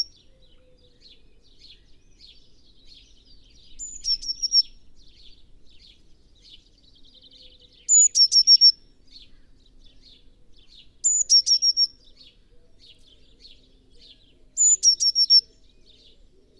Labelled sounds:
Eurasian Blue Tit (Cyanistes caeruleus)